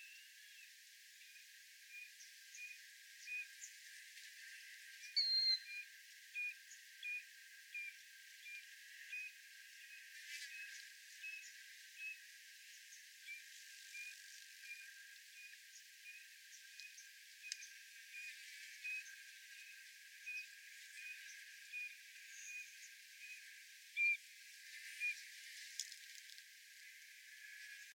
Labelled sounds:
Swainson's Hawk (Buteo swainsoni)
- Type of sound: call